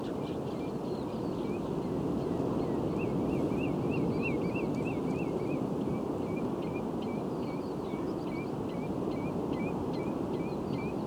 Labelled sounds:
Common Redshank (Tringa totanus)
- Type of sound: flight call, song
- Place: Le Grau du Roi, France
- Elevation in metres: 0
- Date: 2018-03-31 07:00